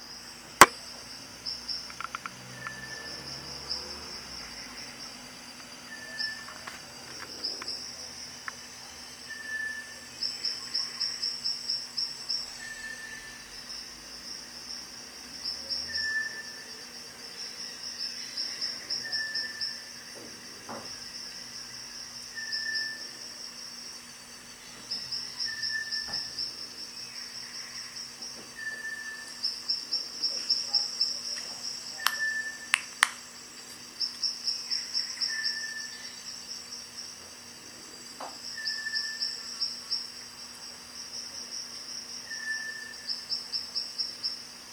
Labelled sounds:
Bartlett's Tinamou (Crypturellus bartletti)
- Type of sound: song